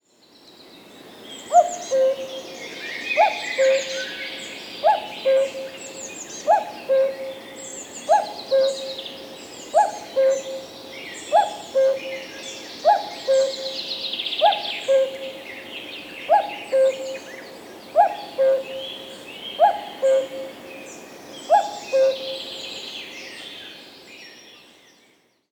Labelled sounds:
Common Cuckoo (Cuculus canorus)
- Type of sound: song
- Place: Uutela, Helsinki, Uusimaa, Finland
- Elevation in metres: 10
- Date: 2021-05-18 08:10